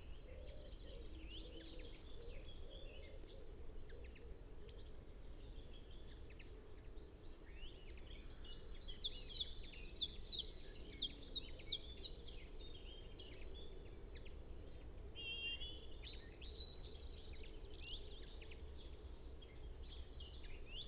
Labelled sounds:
Common Chiffchaff (Phylloscopus collybita)
- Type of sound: song